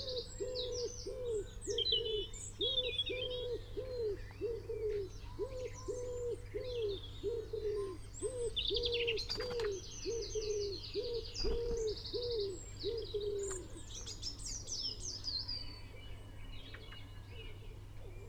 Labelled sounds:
European Robin (Erithacus rubecula)
- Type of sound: song